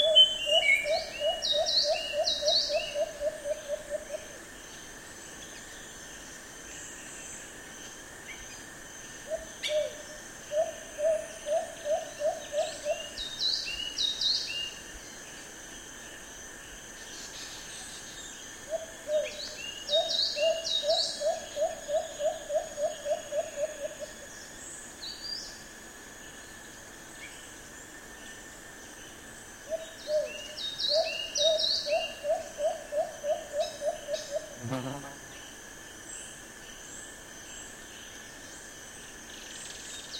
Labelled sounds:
White-eared Brown Dove (Phapitreron leucotis)
- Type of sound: song